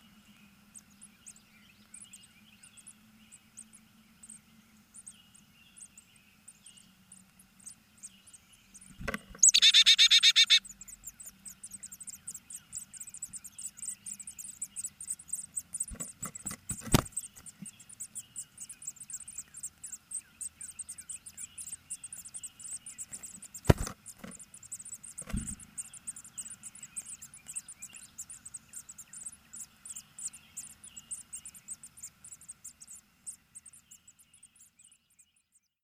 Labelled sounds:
Carolina Chickadee (Poecile carolinensis)
- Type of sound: call